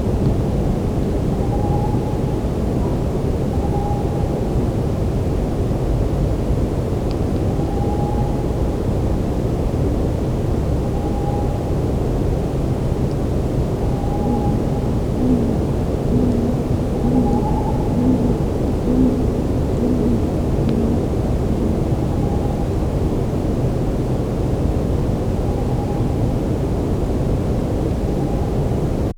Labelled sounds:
Great Grey Owl (Strix nebulosa)
- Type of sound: call, song
- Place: Protected species, locality unspecified, Sweden
- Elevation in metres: 30
- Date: 1900-01-01 19:38
- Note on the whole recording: SNR 10dB(ISO/ITU) (Strix nebulosa) Unusual call initially